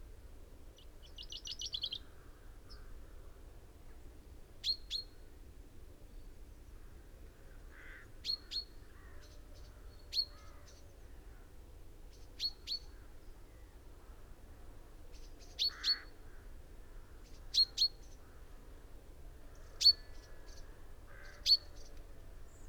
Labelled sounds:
Common Chaffinch (Fringilla coelebs)